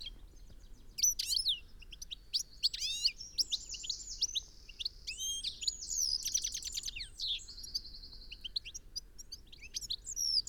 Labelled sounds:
European Goldfinch (Carduelis carduelis)
- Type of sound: call, song
- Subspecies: britannica
- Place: Ryedale District (near West Heslerton), North Yorkshire, England, United Kingdom
- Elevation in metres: 170
- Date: 2016-04-04 06:19